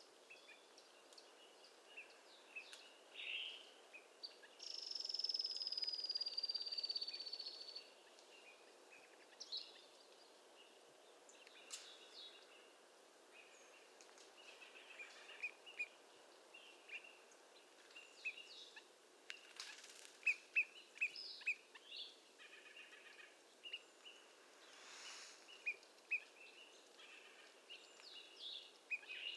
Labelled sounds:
White-striped Woodcreeper (Lepidocolaptes leucogaster)
- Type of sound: song